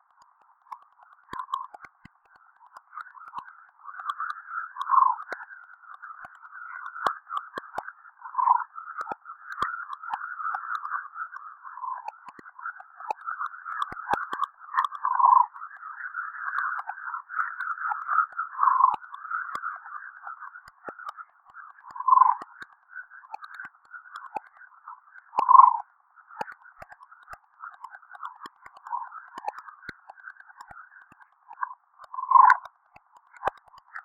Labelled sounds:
Socotra Scops Owl (Otus socotranus)
- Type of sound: song